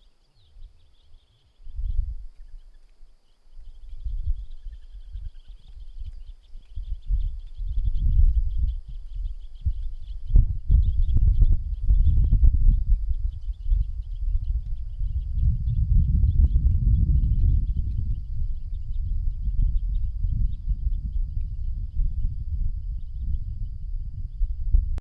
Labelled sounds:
Red Crossbill (Loxia curvirostra)